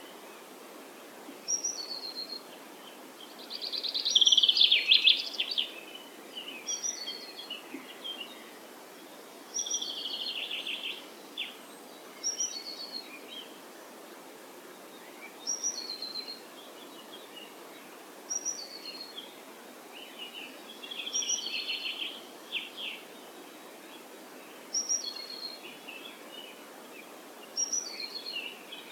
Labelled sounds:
Eurasian Blue Tit (Cyanistes caeruleus)